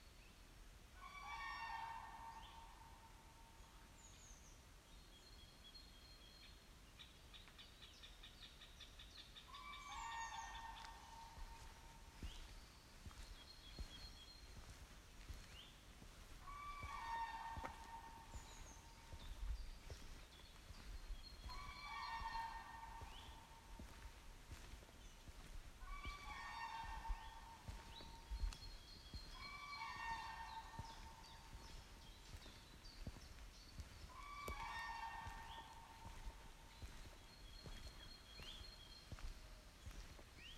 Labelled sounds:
Common Crane (Grus grus)
- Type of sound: duet